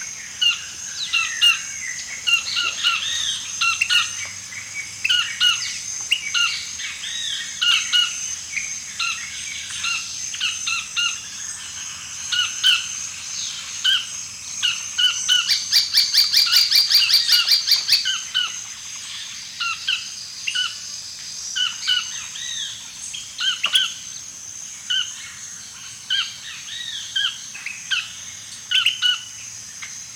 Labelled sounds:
Red-and-white Spinetail (Certhiaxis mustelinus)
- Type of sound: call